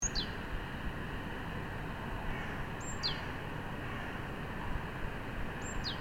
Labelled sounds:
Marsh Tit (Poecile palustris)
- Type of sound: call
- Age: adult
- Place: Herford, Mozartstraße (near Herford), Detmold, Nordrhein-Westfalen, Germany
- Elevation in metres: 100
- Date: 2022-08-26 06:00